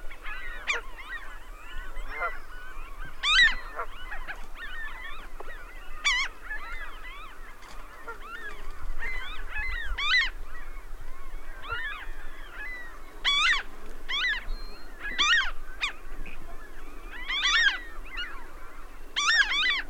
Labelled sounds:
Franklin's Gull (Leucophaeus pipixcan)
- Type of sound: Recorded on a Marantz PMD661 recorder using a Sennheiser ME66 microphone. playback-used:no